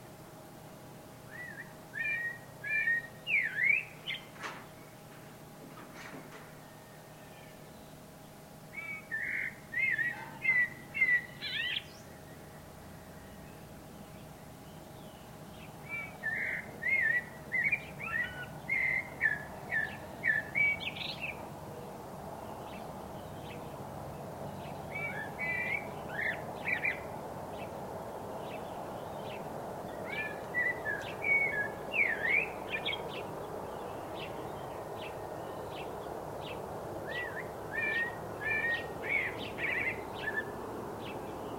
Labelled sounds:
Common Blackbird (Turdus merula)
- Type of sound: song